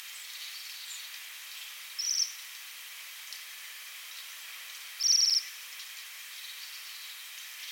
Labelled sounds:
Bohemian Waxwing (Bombycilla garrulus)
- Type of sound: call, flight call
- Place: Bremerhaven, Bremen, Germany
- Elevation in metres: 10
- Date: 2023-12-20 10:25